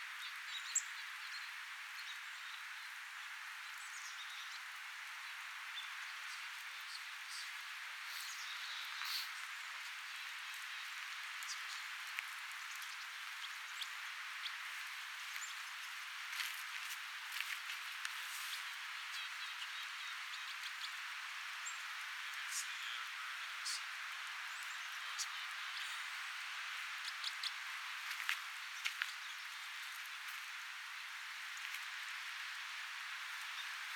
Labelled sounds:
Red Crossbill (Loxia curvirostra)